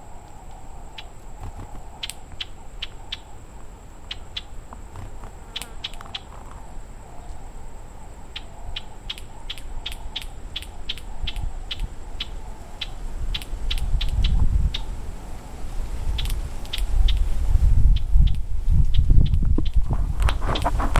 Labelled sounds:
Chinspot Batis (Batis molitor)
- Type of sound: call